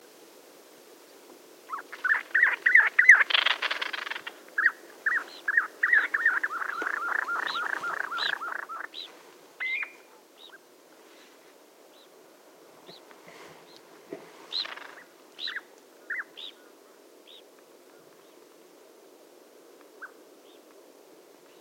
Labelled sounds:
Common Ringed Plover (Charadrius hiaticula)
- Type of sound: call, song
- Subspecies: tundrae
- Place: Longyearbyen, Svalbard, Norway
- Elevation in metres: 20
- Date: 2018-06-09 05:00
- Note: Zoom F4, Telinga MK2 Parabola